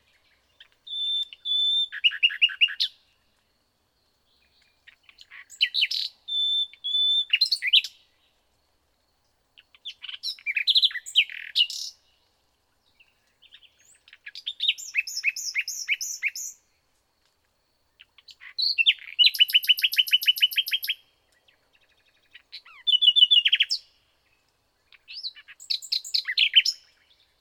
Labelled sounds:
Common Nightingale (Luscinia megarhynchos)
- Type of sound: song